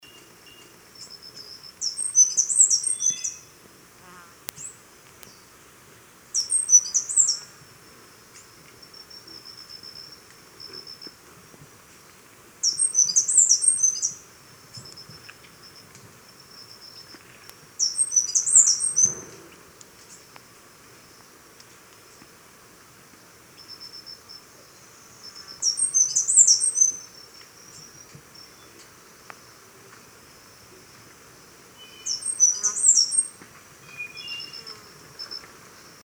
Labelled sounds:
Orange-billed Sparrow (Arremon aurantiirostris)
- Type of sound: song
- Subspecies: occidentalis
- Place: Pichincha: Maquipucuna, Ecuador
- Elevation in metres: 1350
- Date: 1993-03-30 10:00